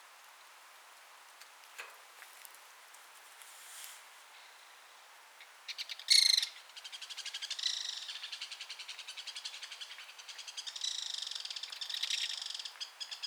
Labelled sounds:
Belted Kingfisher (Megaceryle alcyon)
- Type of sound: call, aggressive interaction call
- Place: CSU Environmental Learning Center, Fort Collins, Larimer County, Colorado, United States
- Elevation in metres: 1500
- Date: 2020-11-05 13:00